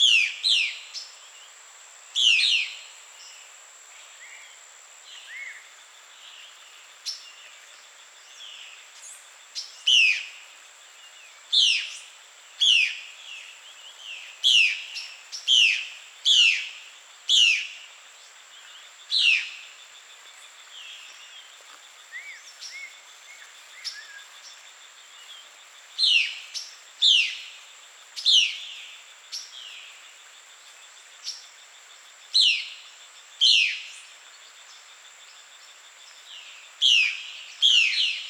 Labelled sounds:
Violaceous Jay (Cyanocorax violaceus)
- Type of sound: song